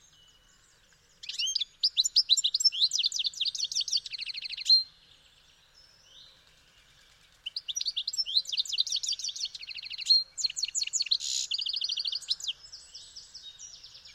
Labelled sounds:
European Goldfinch (Carduelis carduelis)
- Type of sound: call
- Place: F44 - LA-CHAPELLE-SUR-ERDRE, center, France
- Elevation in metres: 30
- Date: 2017-06-05 06:30
- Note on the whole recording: wildtronics mono amplified DR05 AUDACITY AMPLIFIED y aufilter Fringilla coelebs mimicry